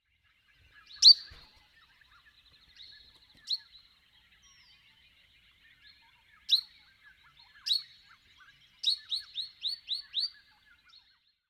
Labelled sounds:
Brown Treecreeper (Climacteris picumnus)
- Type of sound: call
- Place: Gluepot, South Australia, Australia
- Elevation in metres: 70
- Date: 2016-08-31 06:30